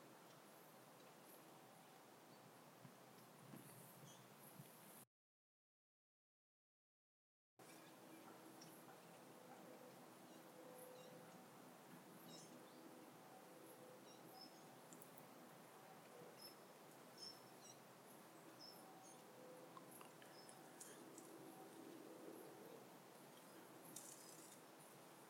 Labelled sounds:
Eurasian Blackcap (Sylvia atricapilla)